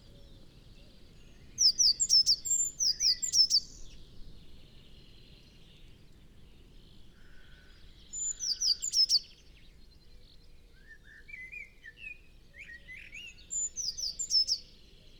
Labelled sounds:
Eurasian Blue Tit (Cyanistes caeruleus)
- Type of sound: song